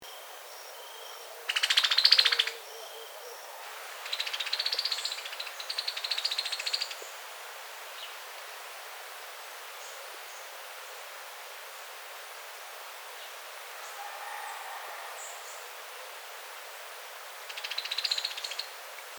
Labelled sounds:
Shiny Cowbird (Molothrus bonariensis)
- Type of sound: call
- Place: El 18, Valle del Cauca, Colombia
- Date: 2008-07-17 13:50
- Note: rattle call from a female bird